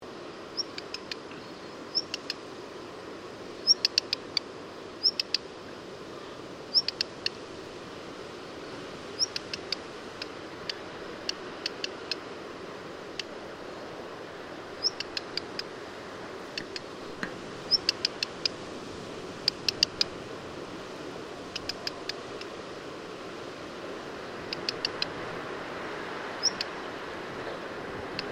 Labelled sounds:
Black Redstart (Phoenicurus ochruros)
- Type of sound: call
- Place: Bialowieza, Poland
- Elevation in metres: 170
- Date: 2012-05-21 00:00